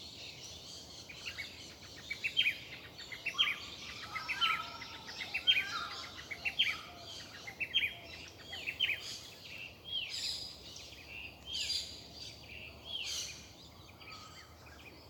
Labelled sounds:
White-gaped Honeyeater (Stomiopera unicolor)
- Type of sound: song
- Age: adult
- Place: Tiwi, City of Darwin, Northern Territory, Australia
- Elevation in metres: 10
- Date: 2021-09-16 07:22